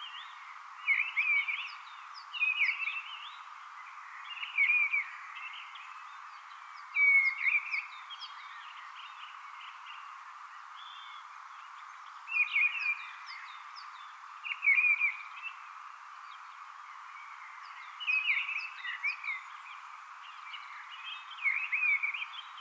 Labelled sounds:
Mistle Thrush (Turdus viscivorus)